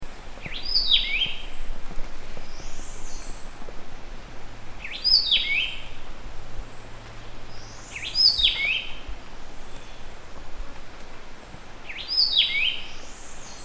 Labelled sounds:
Puerto Rican Vireo (Vireo latimeri)
- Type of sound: song
- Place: Rio Abajo State Forest, Puerto Rico
- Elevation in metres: 340
- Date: 2014-03-04 10:20
- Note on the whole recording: Primary repetitive song from a bird slowly roving around midstory. Habitat is humid montane forest 25-30m high